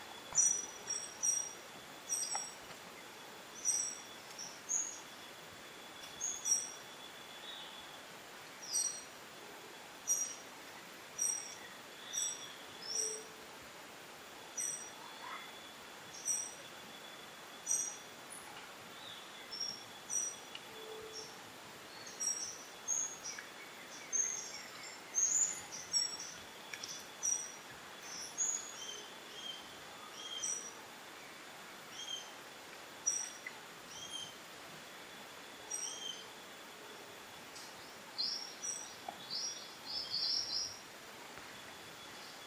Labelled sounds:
Buff-throated Saltator (Saltator maximus)
- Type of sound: call
- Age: adult
- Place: Taquaral de Goiás, Taquaral de Goiás, Goiás, Brazil
- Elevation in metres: 750
- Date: 2022-07-24 7:29